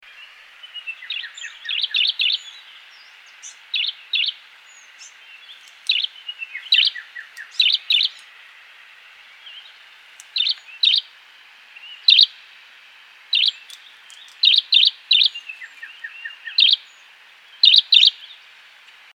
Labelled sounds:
Yellow-throated Apalis (Apalis flavigularis)
- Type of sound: duet, song
- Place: Minunu Hut, Mt. Mulanje, Southern Region, Malawi
- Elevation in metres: 2000
- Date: 2023-09-30